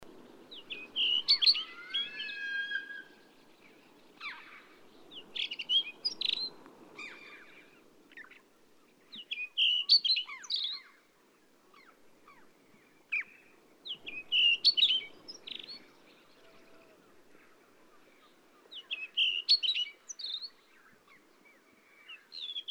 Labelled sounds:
Güldenstädt's Redstart (Phoenicurus erythrogastrus)
- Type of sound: song
- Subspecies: grandis
- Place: Bayankhongorijn Khukh Nuur peak, Mongolia
- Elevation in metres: 3100
- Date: 2013-06-03 09:02